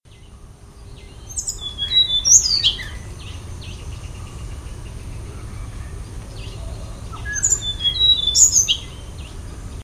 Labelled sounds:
Tickell's Blue Flycatcher (Cyornis tickelliae)
- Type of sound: call
- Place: Manipal, India
- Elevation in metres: 80
- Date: 2012-10-11 08:00